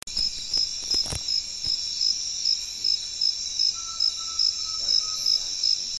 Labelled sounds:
Central American Pygmy Owl (Glaucidium griseiceps)
- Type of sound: song
- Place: Cerro de la Paz, nr. Serrania de los Yariguies, mun. Zapatoca Santande, Colombia
- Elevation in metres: 1000